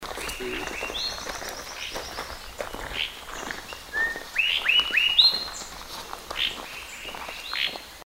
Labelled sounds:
Banded Wren (Thryophilus pleurostictus)
- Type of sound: song
- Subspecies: ravus
- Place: La Ensenada, Costa Rica
- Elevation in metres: 10
- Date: 2014-01-16 09:00